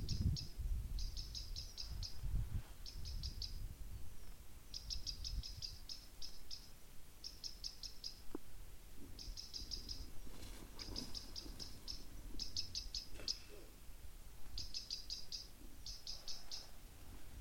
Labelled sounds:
Scarlet-tufted Sunbird (Nectarinia johnstoni)
- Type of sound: call